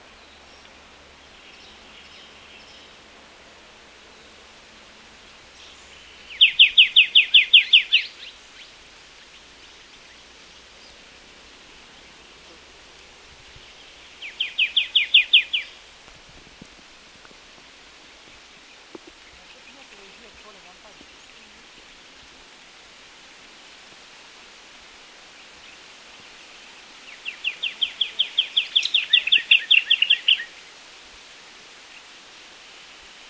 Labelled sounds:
White-shouldered Triller (Lalage sueurii)
- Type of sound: song